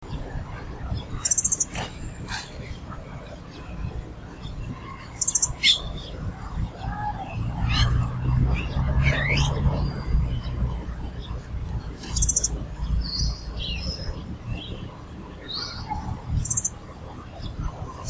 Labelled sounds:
Brunfluesnapper (Muscicapa latirostris)
- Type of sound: call
- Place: Kuala Lumpur, Federal Territory of Kuala Lumpur, Malaysia
- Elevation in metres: 50
- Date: 2012-01-22